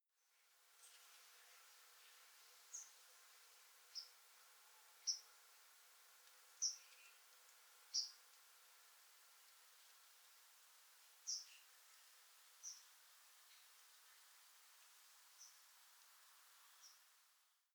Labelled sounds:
Grey Wagtail (Motacilla cinerea)
- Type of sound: call, flight call
- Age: adult
- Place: Arnhem, Arnhem, Gelderland, Netherlands
- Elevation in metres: 40
- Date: 2016-09-26 07:43